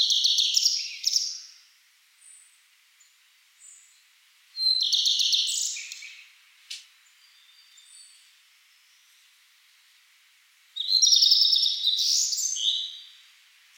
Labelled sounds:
Common Redstart (Phoenicurus phoenicurus)
- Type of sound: song